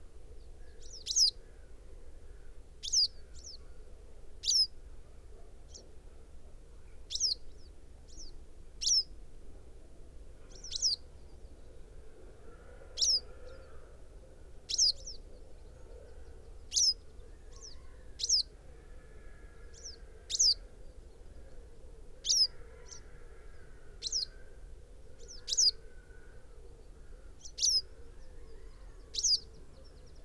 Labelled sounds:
Western Yellow Wagtail (Motacilla flava)
- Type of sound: call, flight call
- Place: Ryedale District (near West Heslerton), North Yorkshire, England, United Kingdom
- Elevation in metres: 160
- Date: 2017-08-02 06:51
- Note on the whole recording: Yellow wagtail calls ... not filtered ... parabolic ... background noise ... birds nested in a potato field ... upto two adults and three fledglings present